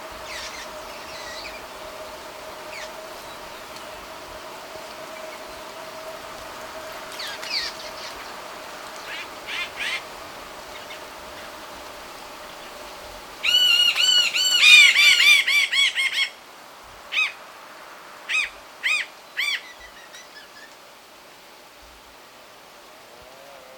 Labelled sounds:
Southern Mountain Cacique (Cacicus chrysonotus)
- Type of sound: alarm call, song
- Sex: male
- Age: adult, juvenile
- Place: Andes (near Santa Teresita), Pasto, Nariño, Colombia
- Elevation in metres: 2800
- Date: 2018-10-03 10:00
- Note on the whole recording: Juvenile individuals at the beginning of the recording Then, alarm songs of adult males